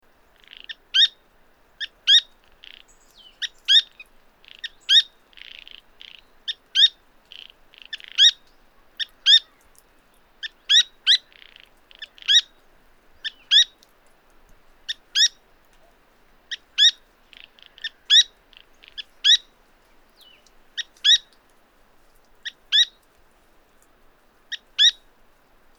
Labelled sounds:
Apurimac Spinetail (Synallaxis courseni)
- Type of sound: call, song
- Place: Bosque Ampay, Apurimac, Peru
- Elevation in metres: 3400
- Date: 2011-03-26 10:20